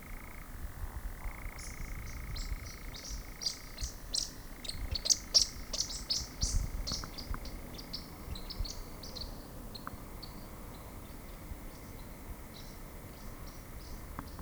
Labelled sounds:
Eurasian Woodcock (Scolopax rusticola)
- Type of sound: nocturnal flight call, song
- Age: adult
- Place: Maldegemveld, Belgium
- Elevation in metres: 20
- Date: 2021-06-12 22:55
- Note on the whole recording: Two birds in pursuit flight, back and forth over forest, zigzagging descending and ascending above an open patch (with meadow or heath). Their silhouettes were clearly visible